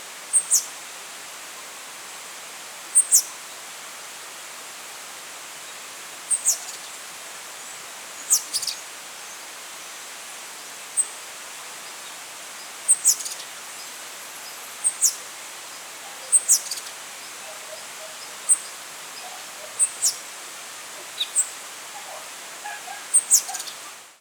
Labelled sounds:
Lemon-rumped Tanager (Ramphocelus icteronotus)
- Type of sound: song